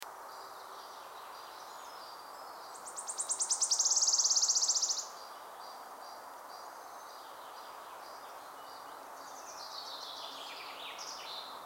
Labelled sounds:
Wood Warbler (Phylloscopus sibilatrix)
- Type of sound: song
- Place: Kikvaartsbosch near Kootwijkerveen, Gelderland, Netherlands
- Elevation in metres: 50
- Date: 2016-04-18 08:56
- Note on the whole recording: Wood Warbler moving through canopy of largely leafless oak trees, sometimes coming down a little lower. Whole body of the bird was trembling when the song burst was given. European Crested Tit can be heard around 1:07 (not seen). Recording filtered at low frequency to reduce background noise from nearby road/freeway. Recorded with internal microphone of Edirol R09-HR